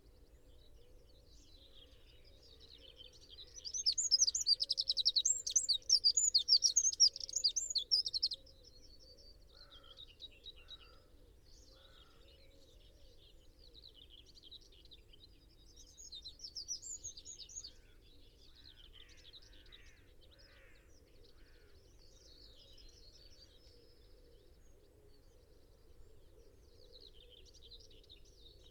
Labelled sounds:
Eurasian Wren (Troglodytes troglodytes)
- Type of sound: song